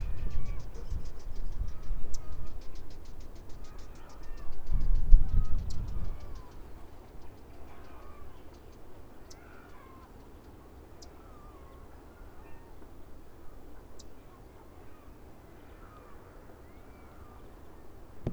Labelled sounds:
Spotted Flycatcher (Muscicapa striata)
- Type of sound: call
- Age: adult
- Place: Sagres, Vila do Bispo, Faro, Portugal
- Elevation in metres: 20
- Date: 2022-09-19 08:04